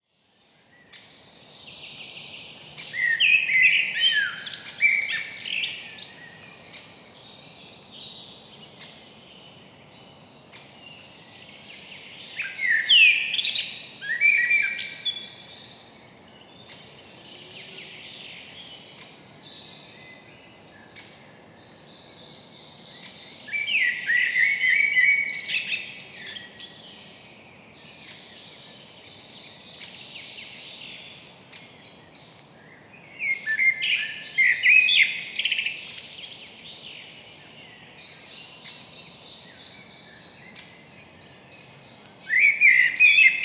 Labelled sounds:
Common Blackbird (Turdus merula)
- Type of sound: song
- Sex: male
- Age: adult
- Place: Tychy, Tychy, Śląskie, Poland
- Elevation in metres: 300
- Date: 2021-05-24 18:55
- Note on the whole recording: Bird singing on the ground. Deciduous forest, ME 66, Tascam DR-100 MK III